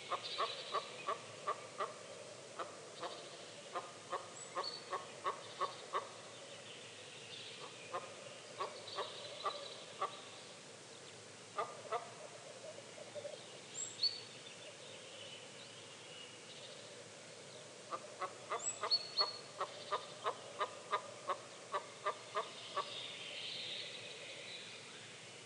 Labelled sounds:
Western Capercaillie (Tetrao urogallus)
- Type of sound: call